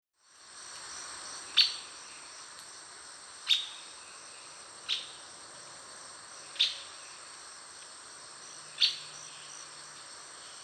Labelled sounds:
Ochre-bellied Flycatcher (Mionectes oleagineus)
- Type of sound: song
- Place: La Selva biological station, Heredia, Costa Rica
- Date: 2010-03-14 08:55
- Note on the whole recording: (Background: Western Slaty Antshrike)